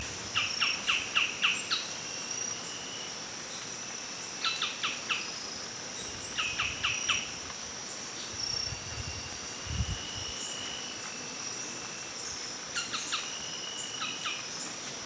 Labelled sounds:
White-crowned Tapaculo (Scytalopus atratus)
- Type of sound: song
- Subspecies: nigricans
- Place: Campamento La Trampa, Tachira 1000 -, Venezuela
- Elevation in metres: 1300
- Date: 2000-08-01 17:00